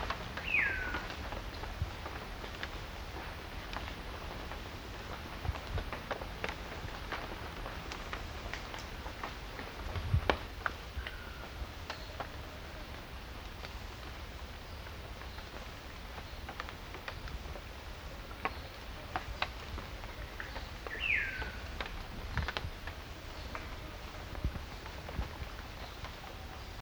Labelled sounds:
Rufous Piha (Lipaugus unirufus)
- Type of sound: call